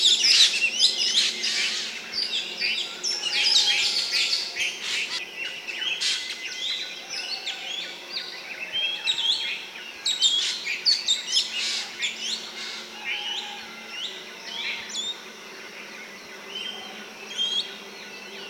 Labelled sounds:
Hair-crested Drongo (Dicrurus hottentottus)
- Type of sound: call
- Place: Kaziranga National Park, Assam (tea plantation), India
- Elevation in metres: 110
- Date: 2017-03-08 05:45